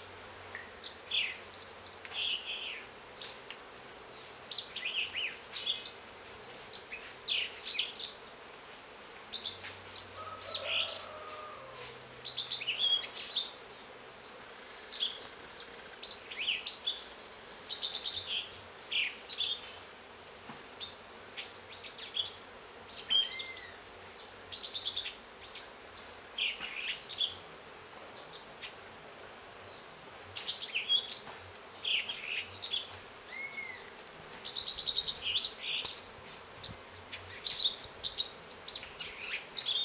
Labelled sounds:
Yellow-throated Euphonia (Euphonia hirundinacea)
- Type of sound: song